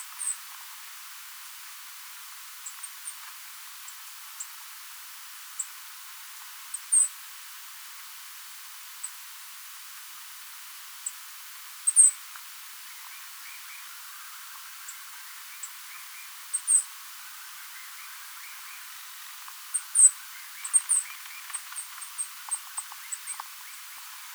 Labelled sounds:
Yellow-scarfed Tanager (Iridosornis reinhardti)
- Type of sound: call
- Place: Cresta San Lorenzo, Amazonas, Peru
- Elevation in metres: 3100
- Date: 2023-03-07 10:30